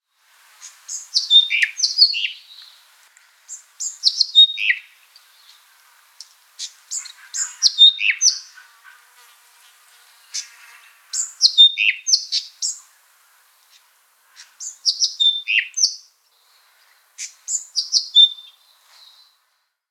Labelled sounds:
Brown Thornbill (Acanthiza pusilla)
- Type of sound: song
- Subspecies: pusilla
- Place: Barren Grounds, New South Wales, Australia
- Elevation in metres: 600
- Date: 2017-07-17 10:00